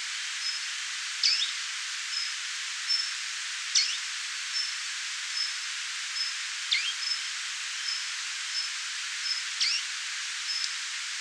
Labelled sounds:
Pallas's Leaf Warbler (Phylloscopus proregulus)
- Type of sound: call